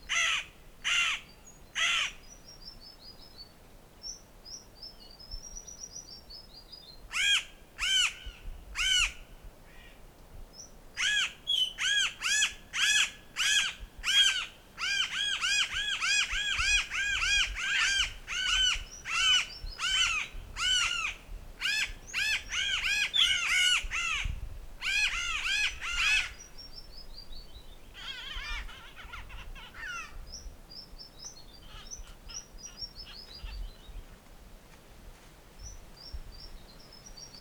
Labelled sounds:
Mariana Crow (Corvus kubaryi)
- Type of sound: alarm call